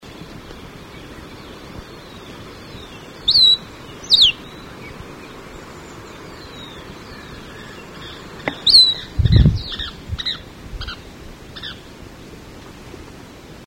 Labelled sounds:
Slaty Brushfinch (Atlapetes schistaceus)
- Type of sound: song
- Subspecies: schistaceus
- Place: Carchi: Cerro Mongus, Ecuador
- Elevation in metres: 3300
- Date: 1992-03-14